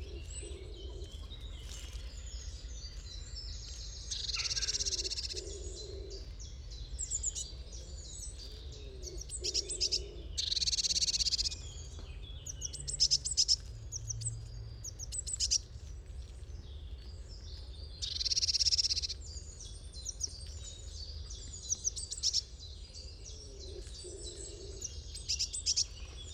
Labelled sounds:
Eurasian Blue Tit (Cyanistes caeruleus)
- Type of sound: call